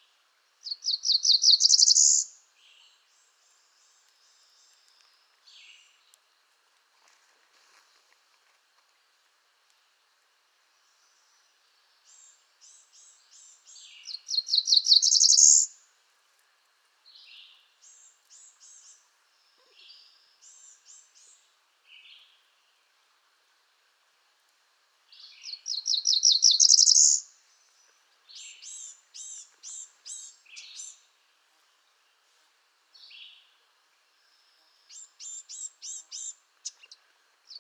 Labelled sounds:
Cerulean Warbler (Setophaga cerulea)
- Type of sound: song